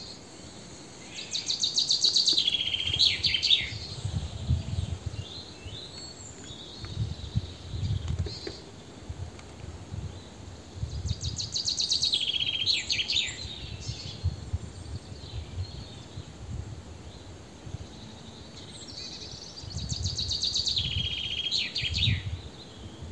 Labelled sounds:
Common Chaffinch (Fringilla coelebs)
- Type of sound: call, song
- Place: Cuenca Alta del Manzanares (near Soto del Real), Madrid, Comunidad de Madrid, Spain
- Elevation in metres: 1100
- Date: 2020-06-10 11:20